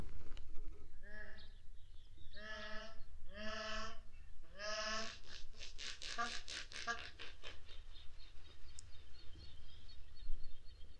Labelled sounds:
Bar-headed Goose (Anser indicus)
- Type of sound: flight call
- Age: adult
- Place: Lamaiin Hiid, Saixan-Ovoo, Dundgovi, Mongolia
- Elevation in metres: 1300
- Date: 2023-05-26 07:01